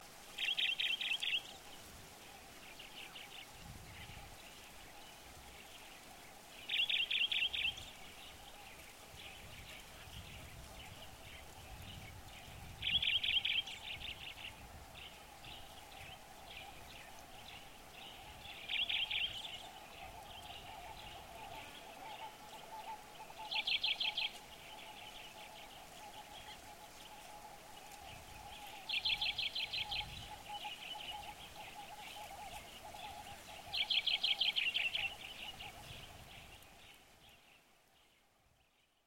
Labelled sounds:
Sahel Bush Sparrow (Gymnoris dentata)
- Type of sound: song
- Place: Parc du W, Tillabéri Region, Niger
- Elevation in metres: 200
- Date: 2018-12-09 16:00
- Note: Singing from the top of a bare tree